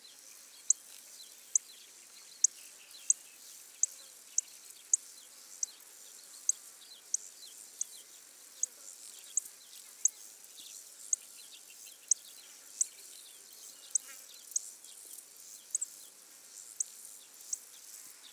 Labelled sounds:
Chestnut-eared Bunting (Emberiza fucata)
- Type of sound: call, flight call
- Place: Torma Lake, Buryatia, Russian Federation
- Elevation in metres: 550
- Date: 2019-06-24 10:30